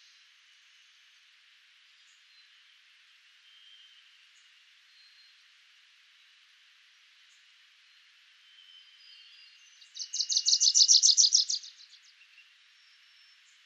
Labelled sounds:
Wilson's Warbler (Cardellina pusilla)
- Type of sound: song